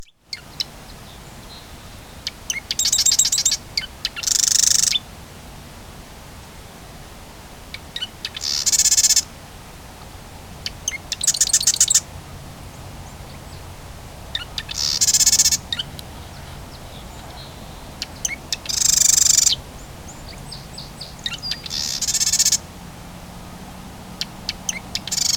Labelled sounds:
Marsh Wren (Cistothorus palustris)
- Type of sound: song
- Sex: male
- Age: adult
- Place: Johnson Log Pond, Coquille, Coos County, Oregon, United States
- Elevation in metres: 10
- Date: 2020-04-02 12:58
- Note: Recorded as video with a Nikon D3400 DSLR camera and converted to mp3 and amplified using Audacity